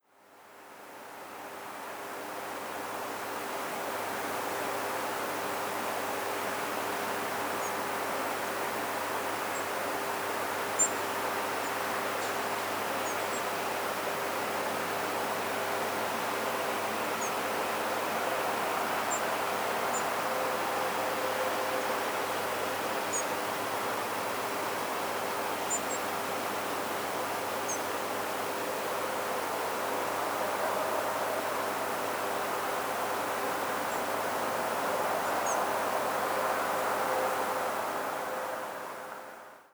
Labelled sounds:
European Robin (Erithacus rubecula)
- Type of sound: nocturnal flight call
- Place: Tartu, Tartu City, Tartu maakond, Estonia
- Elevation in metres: 70
- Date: 2019-09-17 22:30